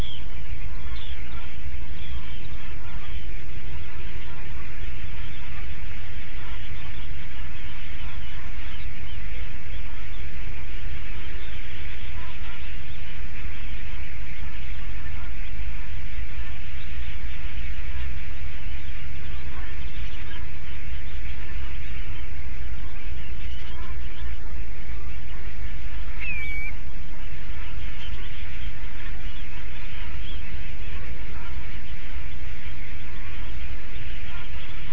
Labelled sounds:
Dunlin (Calidris alpina)
- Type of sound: call
- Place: La Teste-de-Buch, Gironde, Aquitaine, France
- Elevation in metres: 0
- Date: 2013-12-06 18:00
- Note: At dusk, thousands of Dunlins